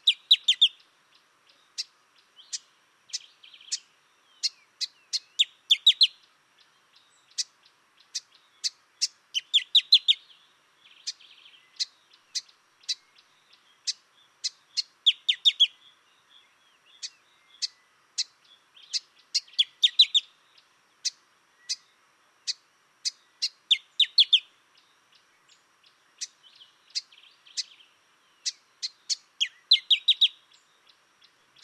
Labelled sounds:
Grey Sunbird (Cyanomitra veroxii)